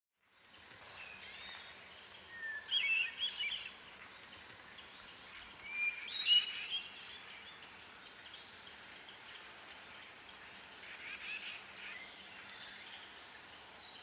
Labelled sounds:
Hermit Thrush (Catharus guttatus)
- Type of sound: call, song
- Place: Congaree National Park (near Gadsden), Richland County, South Carolina, United States
- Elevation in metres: 50
- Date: 2014-11-10 08:25
- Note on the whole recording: faint song from swamp